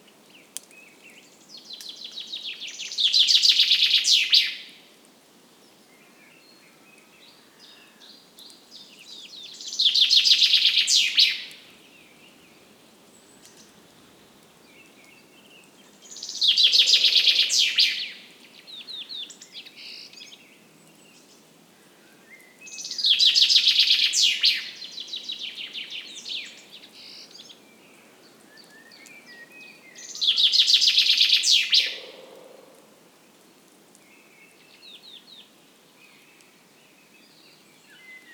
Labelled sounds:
Common Chaffinch (Fringilla coelebs)
- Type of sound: song